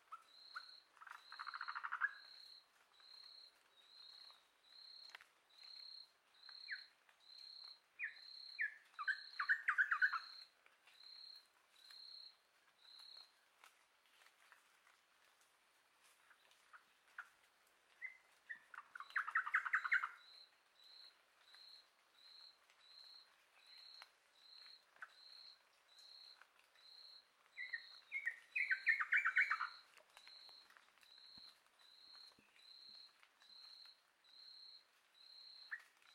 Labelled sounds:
Western Nicator (Nicator chloris)
- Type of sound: song